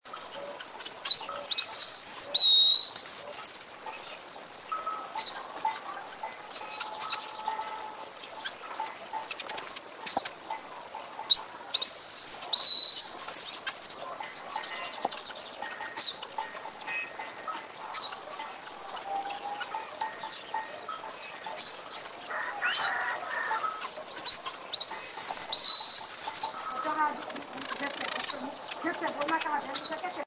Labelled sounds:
White-naped Xenopsaris (Xenopsaris albinucha)
- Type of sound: song
- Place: Floresta Nacional de Negreiros, Serrita, Brazil
- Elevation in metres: 440
- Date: 2009-04-21 07:30